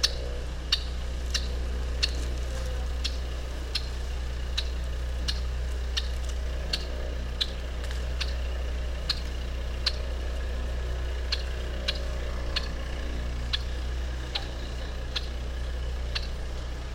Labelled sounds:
Hooded Oriole (Icterus cucullatus)
- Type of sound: call